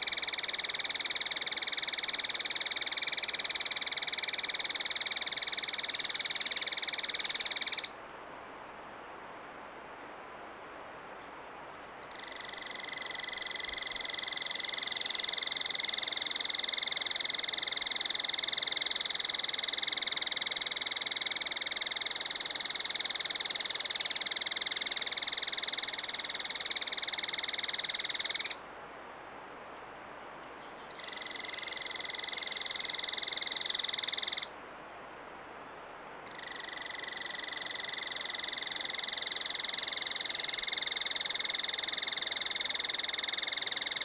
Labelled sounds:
Trilling Tapaculo (Scytalopus parvirostris)
- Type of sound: song